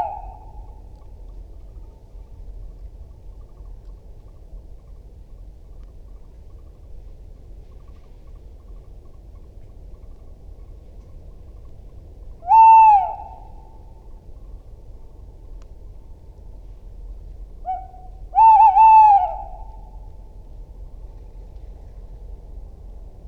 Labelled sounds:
Tawny Owl (Strix aluco)
- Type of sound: song